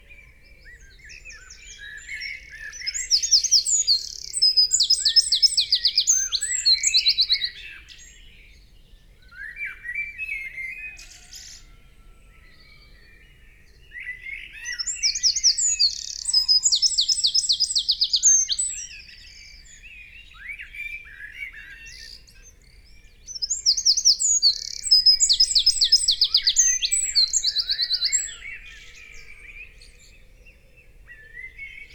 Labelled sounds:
Eurasian Wren (Troglodytes troglodytes)
- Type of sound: song
- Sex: male
- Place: Ryedale District (near Helperthorpe), North Yorkshire, England, United Kingdom
- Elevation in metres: 80
- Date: 2012-04-13 05:35
- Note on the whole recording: Wren soundscape ... not filtered ... binaural dummy head